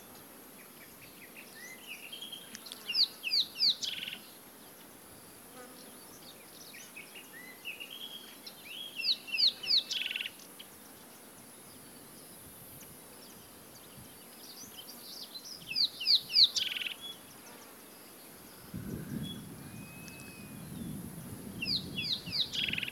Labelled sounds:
Rattling Cisticola (Cisticola chiniana)
- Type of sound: call